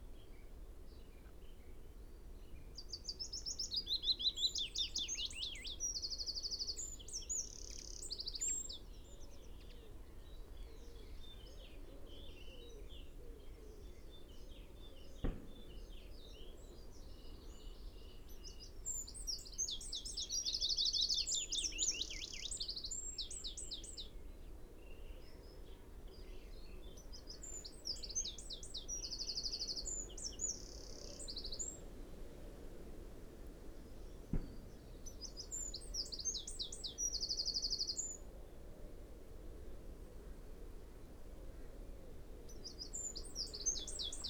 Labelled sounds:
Willow Warbler (Phylloscopus trochilus)
- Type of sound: song